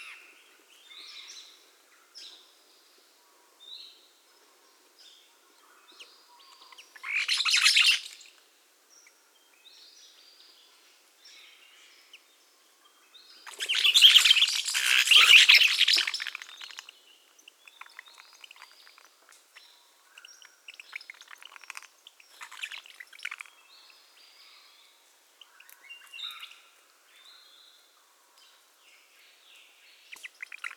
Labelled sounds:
Red-rumped Parrot (Psephotus haematonotus)
- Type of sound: song